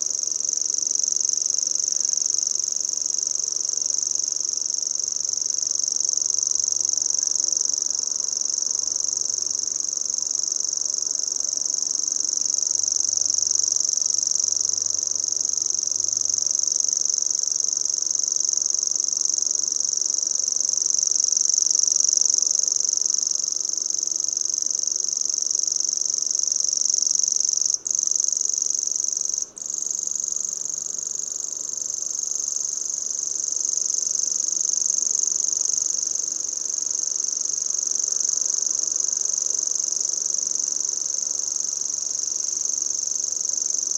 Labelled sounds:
Common Grasshopper Warbler (Locustella naevia)
- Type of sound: song